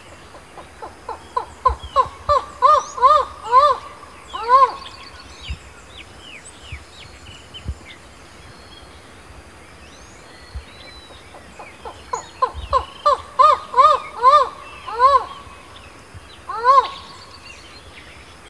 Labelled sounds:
Collared Forest Falcon (Micrastur semitorquatus)
- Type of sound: song